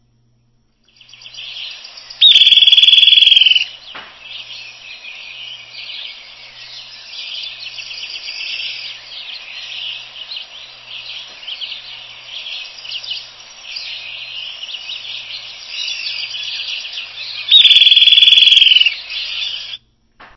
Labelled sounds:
Streak-headed Woodcreeper (Lepidocolaptes souleyetii)
- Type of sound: song
- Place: Jardin, Antioquia, Colombia
- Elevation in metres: 2000
- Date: 2019-07-03 07:12
- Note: cerca a matorrales